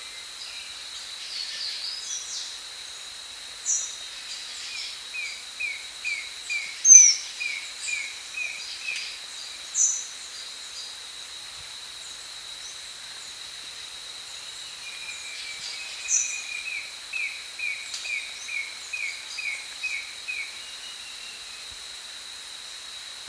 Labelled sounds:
Narrow-billed Antwren (Formicivora iheringi)
- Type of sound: song